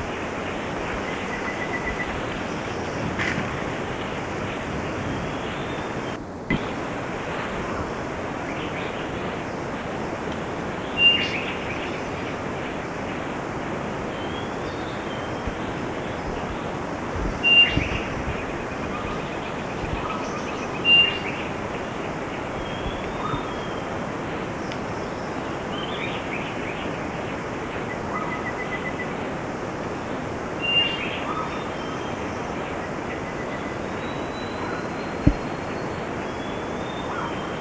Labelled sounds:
Short-tailed Scimitar Babbler (Napothera danjoui)
- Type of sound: song
- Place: Bach Ma National Park, Vietnam
- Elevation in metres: 1000
- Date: 2000-04-28